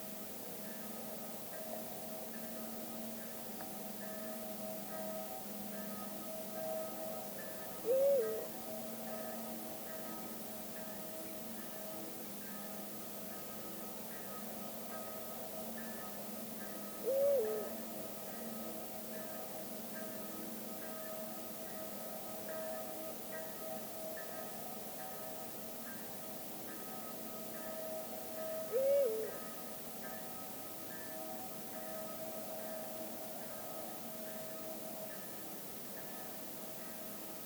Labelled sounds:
Eurasian Eagle-Owl (Bubo bubo)
- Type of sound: song